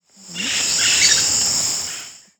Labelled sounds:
Stub-tailed Spadebill (Platyrinchus cancrominus)
- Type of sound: call
- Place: La Esmeralda, Santa María Chimalapa, Oaxaca, Mexico
- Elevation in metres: 100
- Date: 2022-11-25 6:25